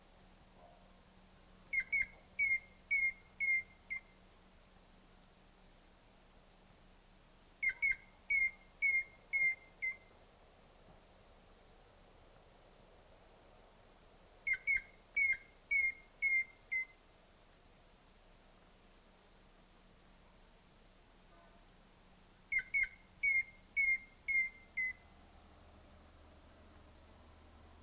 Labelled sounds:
Cajamarca Antpitta (Grallaria cajamarcae)
- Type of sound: song
- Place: KM253.6, 10km east of Cruz Conga, Cajamarca, Peru
- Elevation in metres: 3326
- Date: 2011-06-21 08:50
- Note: After playback. Distance to mic. 3m, bird seen. Singing 0.5m above ground in plantation conifer